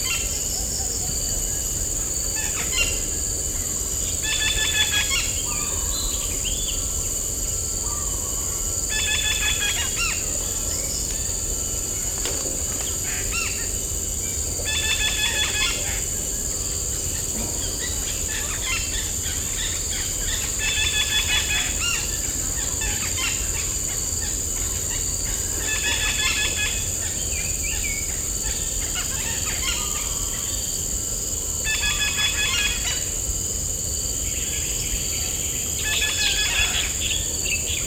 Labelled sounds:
Red-breasted Parakeet (Psittacula alexandri)
- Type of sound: song
- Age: adult
- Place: Singapore Kranji Marshes, Singapore
- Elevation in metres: 0
- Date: 2021-04-25 09:21